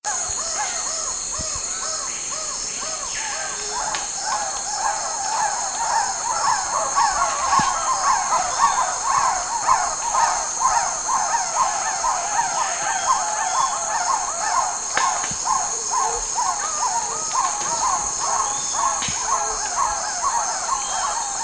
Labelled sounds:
Black-tailed Trogon (Trogon melanurus)
- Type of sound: song
- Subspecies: eumorphus
- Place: Manu Wildlife Centre, Madre de Dios, Peru
- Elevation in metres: 300
- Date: 2009-08-19 17:45
- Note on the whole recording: 2 or 3 birds